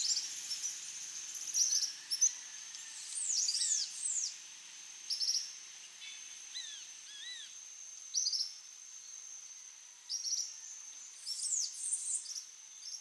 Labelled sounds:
Bananaquit (Coereba flaveola)
- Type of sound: song